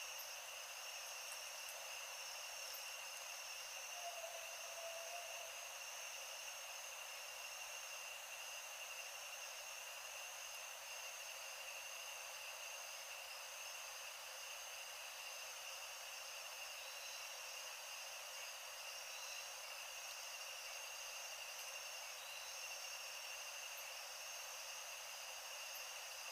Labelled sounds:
Yellow-legged Tinamou (Crypturellus noctivagus)
- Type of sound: song
- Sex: male
- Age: adult
- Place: Barbalha, Ceará, Brazil
- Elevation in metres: 950
- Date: 2019-11-23 19:50